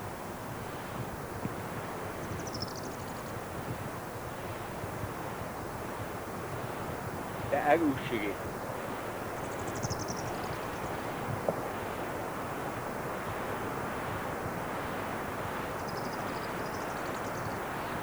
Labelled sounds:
Pale-tailed Canastero (Asthenes huancavelicae)
- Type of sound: song